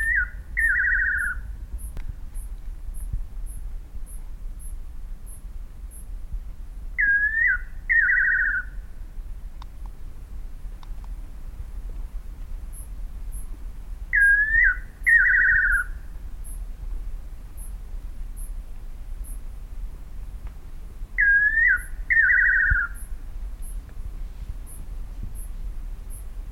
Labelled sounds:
Black-shouldered Nightjar (Caprimulgus nigriscapularis)
- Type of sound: song